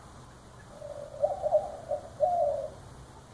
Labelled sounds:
White-winged Dove (Zenaida asiatica)
- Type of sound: song
- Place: Silver City, Grant County, New Mexico, United States
- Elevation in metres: 1800
- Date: 2016-02-15 18:00
- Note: "who cooks for you?" song type